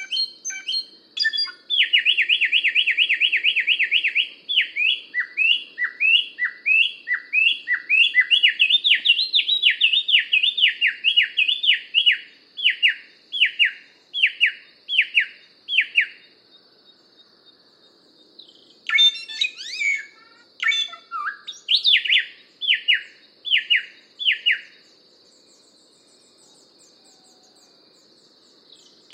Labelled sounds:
Bare-throated Whistler (Pachycephala nudigula)
- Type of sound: song